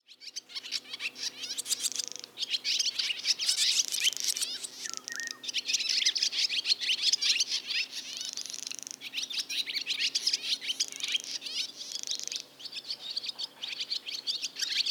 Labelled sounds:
Barn Swallow (Hirundo rustica)
- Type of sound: call, song
- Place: Gmina Narewka (near Siemianówka), Powiat hajnowski, Podlaskie, Poland
- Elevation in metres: 150
- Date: 2021-07-19 05:19
- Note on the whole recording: Birds sitting on a wire. Small farming settlement at the edge of Białowieża forest, ME 66, Tascam Dr-100 MK III